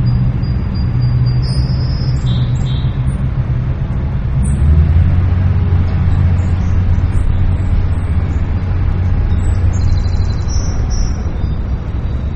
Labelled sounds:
Song Sparrow (Melospiza melodia)
- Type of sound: song